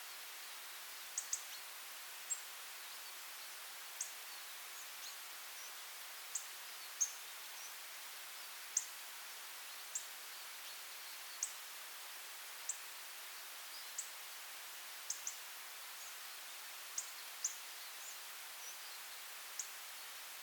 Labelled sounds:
Hawfinch (Coccothraustes coccothraustes)